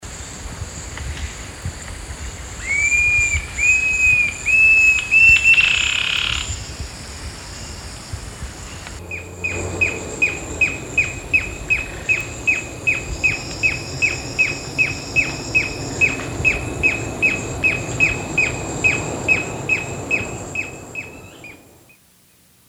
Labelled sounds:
Yellow-billed Jacamar (Galbula albirostris)
- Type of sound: song
- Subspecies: chalcocephala
- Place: Orellana: 'Maxus' road km 37 (27 km SSE Pompeya), Ecuador
- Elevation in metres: 250
- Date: 1994-11-04 8:30